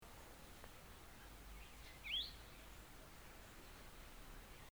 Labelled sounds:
Common Rosefinch (Carpodacus erythrinus)
- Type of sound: call
- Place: Quendale, Shetland Islands, Scotland, United Kingdom
- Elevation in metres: 10
- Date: 2021-09-12 10:00
- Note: Single call from migrant; a first-summer male and juvenile were present but it is uncertain which one gave this call